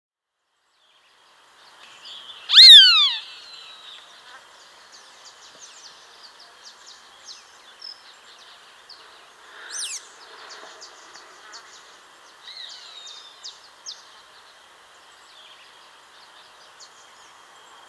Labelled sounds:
Roadside Hawk (Rupornis magnirostris)
- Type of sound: call
- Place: Parque Nacional del Arroz (La Guaira)Estación Ferrocarril Caldas Viejo, Alvarado, Tolima, Colombia
- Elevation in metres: 400
- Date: 2020-01-10 08:40
- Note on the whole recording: El mismo Individuo de la grabación XC520580 , emitiendo otro despliegue vocal